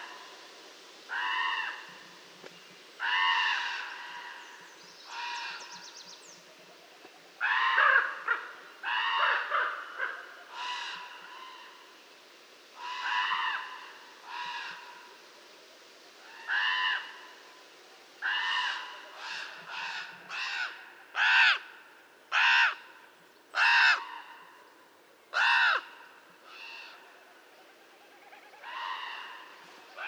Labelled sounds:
Northern Raven (Corvus corax)
- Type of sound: call